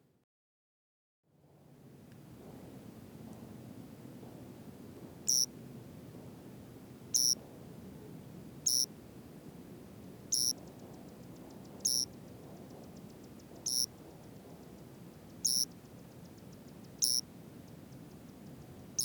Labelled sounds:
Loggerhead Shrike (Lanius ludovicianus)